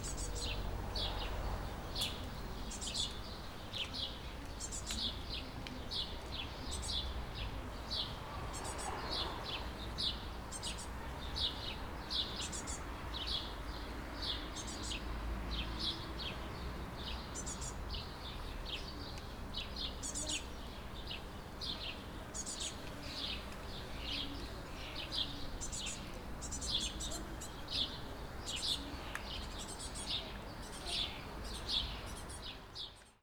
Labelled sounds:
Great Tit (Parus major)